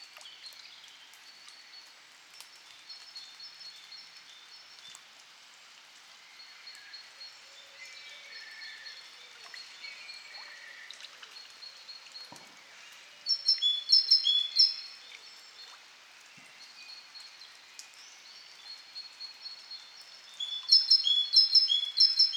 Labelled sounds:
Great Tit (Parus major)
- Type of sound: song